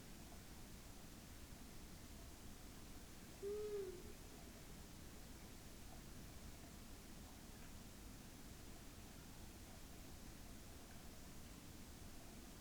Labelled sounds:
Long-eared Owl (Asio otus)